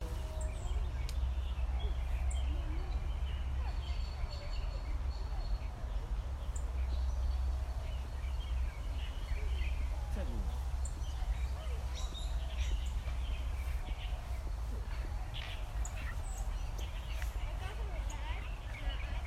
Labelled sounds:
Black-faced Bunting (Emberiza spodocephala)
- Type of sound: call
- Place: Shanghai Botanic Garden, China
- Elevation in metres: 10
- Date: 2018-02-22 04:30